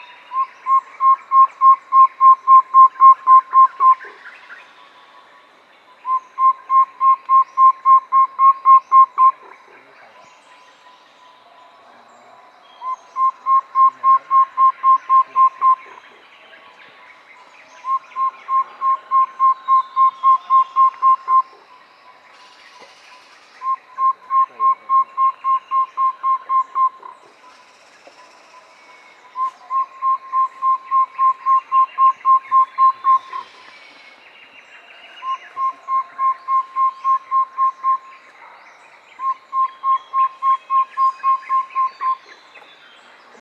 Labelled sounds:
White-spotted Flufftail (Sarothrura pulchra)
- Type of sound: song